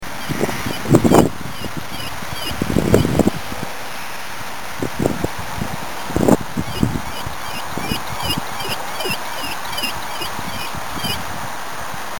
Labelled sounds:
Nankeen Kestrel (Falco cenchroides)
- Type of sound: call
- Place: Narrabundah, Australian Capital Territory, Australia
- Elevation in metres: 550
- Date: 2006-09-09 12:00
- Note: A female calling while perching on a building